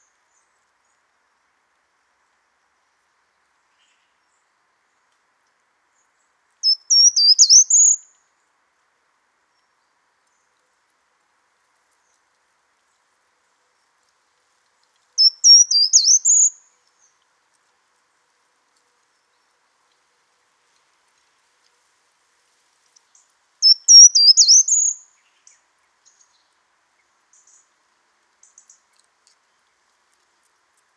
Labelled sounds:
Short-toed Treecreeper (Certhia brachydactyla)
- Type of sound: song